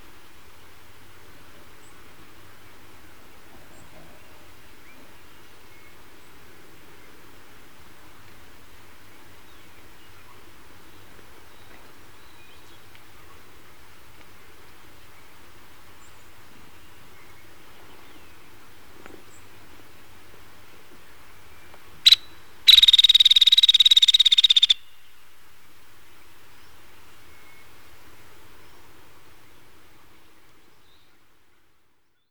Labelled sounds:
Nuttall's Woodpecker (Dryobates nuttallii)